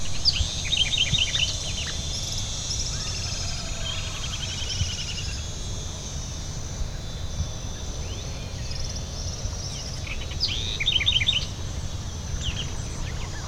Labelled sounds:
House Wren (Troglodytes aedon)
- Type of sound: song
- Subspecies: musculus
- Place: Manaus, Amazonas, Brazil
- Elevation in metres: 60
- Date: 2016-10-19 07:00